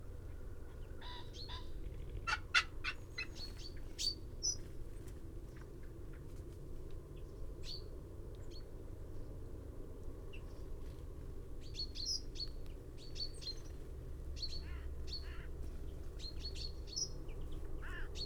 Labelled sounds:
Common Pheasant (Phasianus colchicus)
- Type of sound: call
- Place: Ryedale District, (near West Lutton)North Yorkshire, England, United Kingdom
- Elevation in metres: 100
- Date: 2019-11-19 07:57